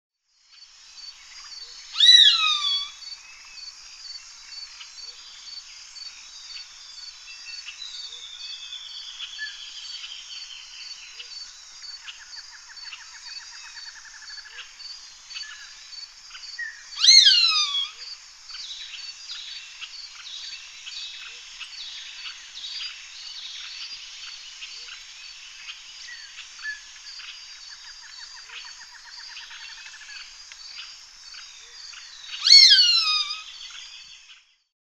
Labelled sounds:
Roadside Hawk (Rupornis magnirostris)
- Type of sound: call
- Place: Canoabo area, Carabobo, Venezuela
- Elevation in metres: 200
- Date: 1997-12-23 07:00
- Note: ID certainty 100%. (Archiv. tape 63 side B track 5 seq. A)